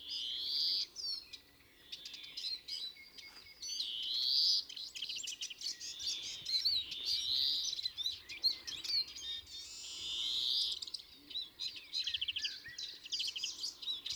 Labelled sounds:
European Greenfinch (Chloris chloris)
- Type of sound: song